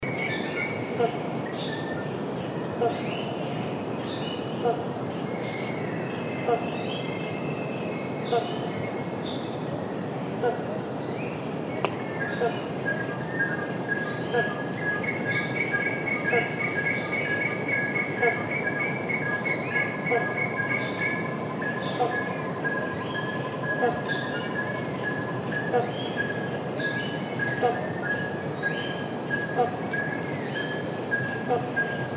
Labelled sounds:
Great Hornbill (Buceros bicornis)
- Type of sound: call
- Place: Cát Tiên National Park, Tân Phú, Dong Nai, Vietnam
- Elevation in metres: 140
- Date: 2014-03-14 05:33